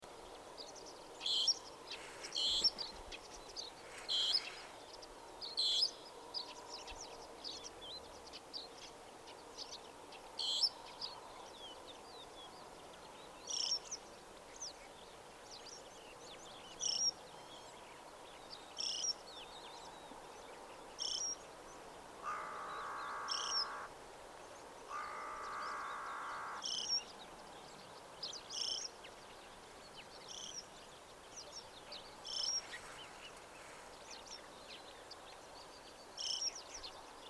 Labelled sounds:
Iberian Grey Shrike (Lanius meridionalis)
- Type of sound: alarm call, call
- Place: Golegã, Golegã, Santarém, Portugal
- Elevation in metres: 20
- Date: 2016-10-22 09:30
- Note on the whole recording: Área agrícola